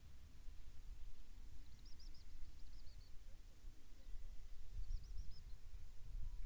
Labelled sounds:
Little Stint (Calidris minuta)
- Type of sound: flight call
- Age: juvenile
- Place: Borough of Swale (near Oare), Kent, England, United Kingdom
- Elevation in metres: 0
- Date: 2022-09-29 13:30
- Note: 7 juvs feeding on the east flood